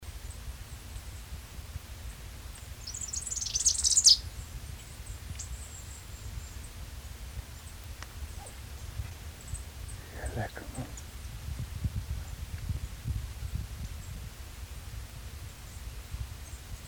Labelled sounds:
Citrine Warbler (Myiothlypis luteoviridis)
- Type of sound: song
- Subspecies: luteoviridis
- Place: Zamora-Chinchipe: Cerro Plateado camp 3, Ecuador
- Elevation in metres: 2600
- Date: 2012-08-25 06:20
- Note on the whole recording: In mixed-species flock. Stunted humid forest on sandstone